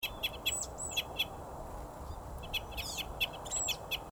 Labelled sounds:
Red Crossbill (Loxia curvirostra)
- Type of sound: alarm call
- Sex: male
- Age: adult
- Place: National Botanic Garden (near Salaspils), Salaspils pilsēta, Salaspils Municipality, Latvia
- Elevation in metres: 20
- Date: 2020-02-07 11:36